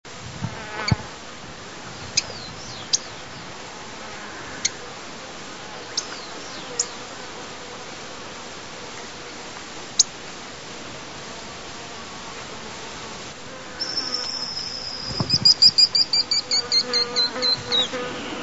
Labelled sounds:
Cipo Canastero (Asthenes luizae)
- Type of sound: song
- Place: Serra do Cipo, Minas Gerais, Brazil
- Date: 1993-09-14
- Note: Calls followed by one song. Score for song